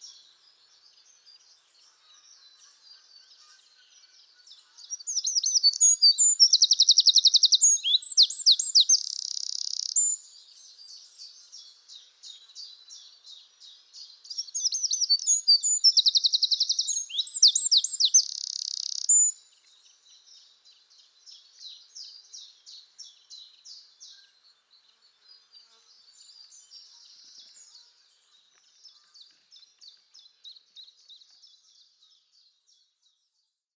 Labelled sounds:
Eurasian Wren (Troglodytes troglodytes)